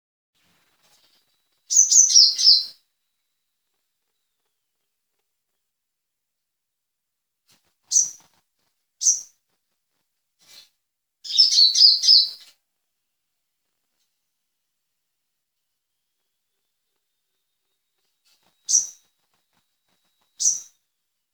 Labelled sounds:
Purple-rumped Sunbird (Leptocoma zeylonica)
- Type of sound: call
- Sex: male
- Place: Salim Ali Centre for Ornithology and Natural History, Anaikatti, Coimbatore, Tamil Nadu, India
- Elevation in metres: 650
- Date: 2015-02-13 05:30